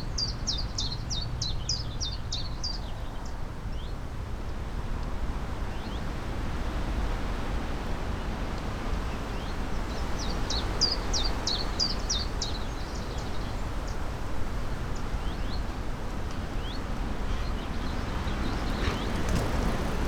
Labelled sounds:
Common Chiffchaff (Phylloscopus collybita)